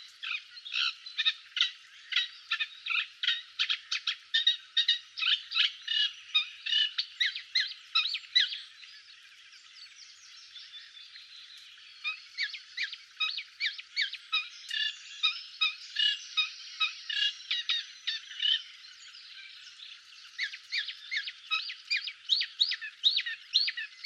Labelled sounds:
Eurasian Reed Warbler (Acrocephalus scirpaceus)
- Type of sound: song